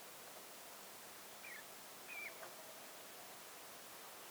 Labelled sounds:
Common Ringed Plover (Charadrius hiaticula)
- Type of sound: nocturnal flight call
- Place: Plan d'eau de Sougé (near Sougé), Loir-et-Cher, Centre-Val de Loire, France
- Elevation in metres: 60
- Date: 2022-12-25 00:00
- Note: Bonjour, pour cet enregistrement je pense à un pluvier sp mais quelle espèce ? Le plus probable pour la saison c'est pluvilais apricaria mais je ne suis pas convaincu Avis bienvenus Merci Stéphane